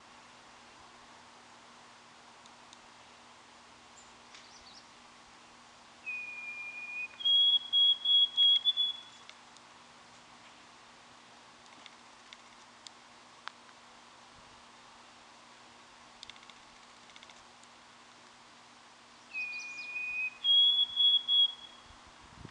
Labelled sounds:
White-throated Sparrow (Zonotrichia albicollis)
- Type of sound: song
- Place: La Malbaie, Charlevoix-Est, Québec, Canada
- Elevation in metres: 0
- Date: 2017-05-30 12:00
- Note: Est-ce le chant du mâle ou de la femelle ?